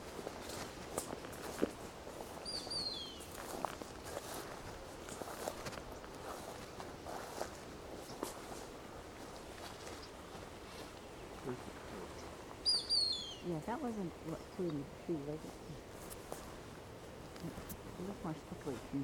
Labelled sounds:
Mississippi Kite (Ictinia mississippiensis)
- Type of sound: alarm call
- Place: Lamar Community College Woods, Prowers Co., Colorado, United States
- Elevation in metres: 1100
- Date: 2016-05-15 09:00
- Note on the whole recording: Calls (in response to the presence of a perched Red-tailed Hawk close nearby) from an agitated territorial adult perched high in a cottonwood tree along Willow Creek in the Arkansas River valley